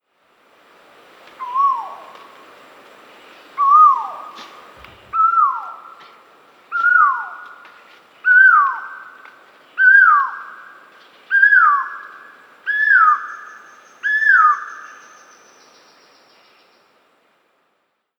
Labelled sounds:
Asian Koel (Eudynamys scolopaceus)
- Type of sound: song
- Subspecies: mindanensis
- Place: Napsan Road, Palawan, MIMAROPA, Philippines
- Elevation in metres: 380
- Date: 2024-03-18 17:05